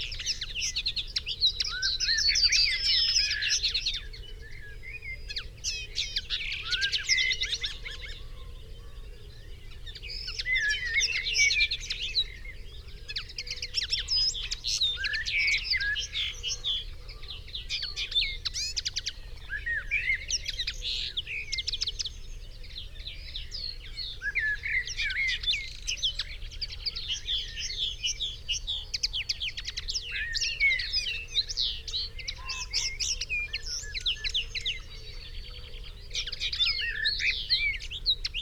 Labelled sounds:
Yellowhammer (Emberiza citrinella)
- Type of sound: song